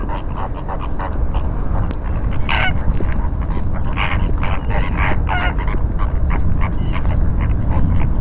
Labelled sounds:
Greater Flamingo (Phoenicopterus roseus)
- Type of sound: call
- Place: Poussan, Hérault, Occitanie, France
- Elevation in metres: 0
- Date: 2016-12-18 08:30
- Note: Recorded with Tascam DR05 and amplified parabole Wildtronics, mono model - Normalized with Audacity - Bouzigues (34) le 18 décembre 2016 - 8h32